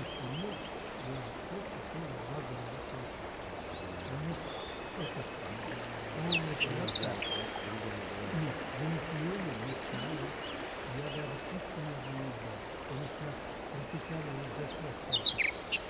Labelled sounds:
Black-faced Bunting (Emberiza spodocephala)
- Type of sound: song